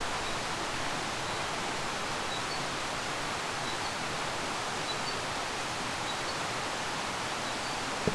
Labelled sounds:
Common Chaffinch (Fringilla coelebs)
- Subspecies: moreletti
- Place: Cascata Cai-Água, Vila do Porto, Azores, Portugal
- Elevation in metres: 220
- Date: 2023-05-01 10:28